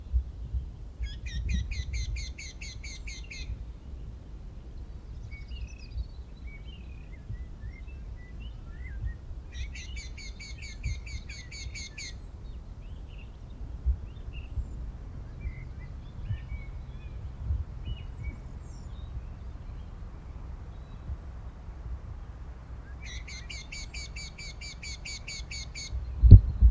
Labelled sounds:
Eurasian Wryneck (Jynx torquilla)
- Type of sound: song
- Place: Flesland, Bergen, Vestland, Norway
- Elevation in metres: 20
- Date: 2021-06-07 09:00